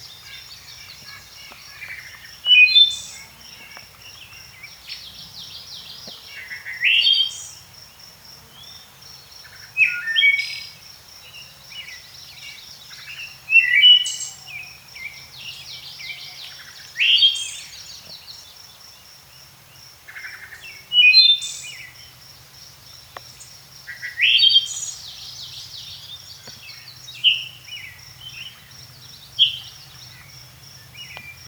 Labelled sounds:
Wood Thrush (Hylocichla mustelina)